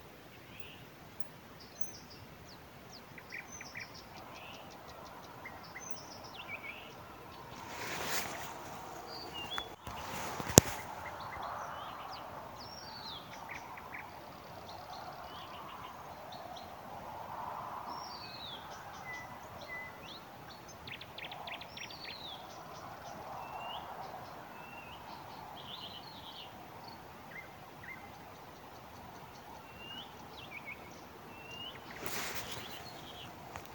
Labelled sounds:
Blyth's Reed Warbler (Acrocephalus dumetorum)
- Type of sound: song